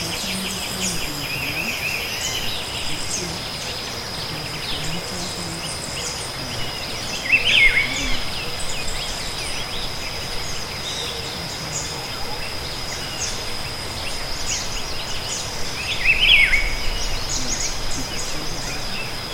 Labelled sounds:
Yellow-browed Shrike-Vireo (Vireolanius eximius)
- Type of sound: song
- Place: Guaduas, Cundinamarca, Colombia
- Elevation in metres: 1200
- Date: 2017-02-11 09:30